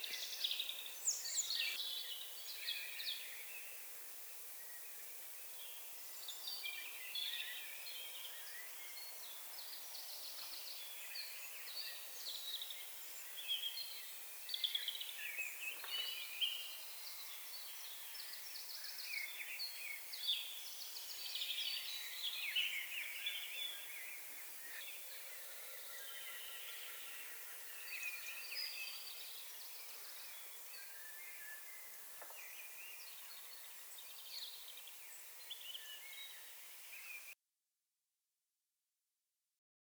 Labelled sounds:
Black Woodpecker (Dryocopus martius)
- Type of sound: drumming